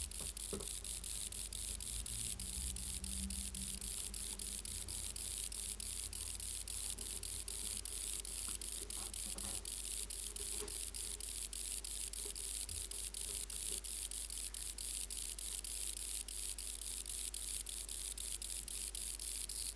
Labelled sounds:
Chorthippus karelini
- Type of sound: courtship song